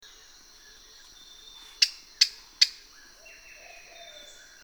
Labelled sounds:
Black-and-white Tody-Flycatcher (Poecilotriccus capitalis)
- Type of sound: call
- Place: Ecuador Wildsumaco, 5km NW Guagua Sumaco, Napo, Ecuador
- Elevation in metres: 1300
- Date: 2011-01-27 09:20